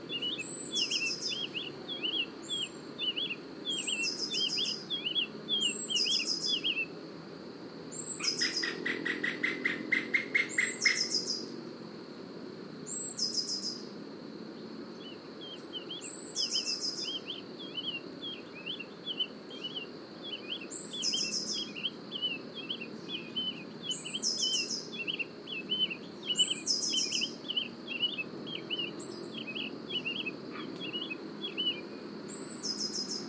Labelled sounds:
Flores Jungle Flycatcher (Cyornis oscillans)
- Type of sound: song
- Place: Poco Ranaka, Kabupaten Manggarai Timur, Nusa Tenggara Timur, Indonesia
- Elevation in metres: 2000
- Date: 2017-06-28 07:30